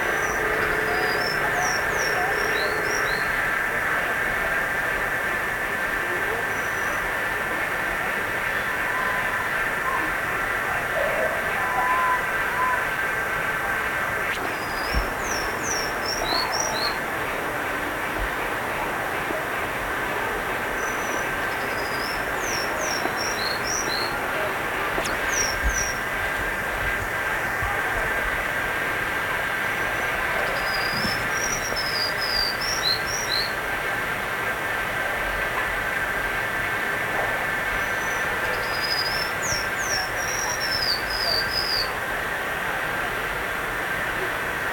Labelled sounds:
White-gorgeted Flycatcher (Anthipes monileger)
- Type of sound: song